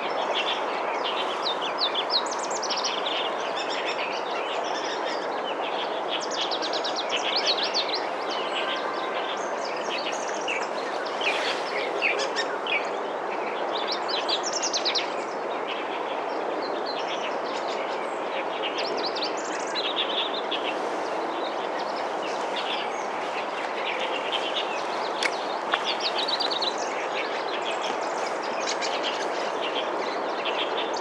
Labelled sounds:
Pallas's Leaf Warbler (Phylloscopus proregulus)
- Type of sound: song